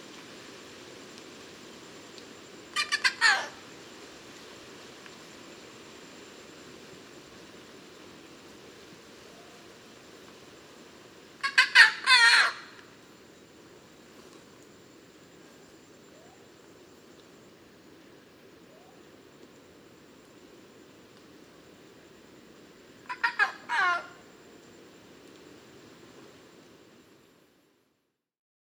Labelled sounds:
Red-throated Caracara (Ibycter americanus)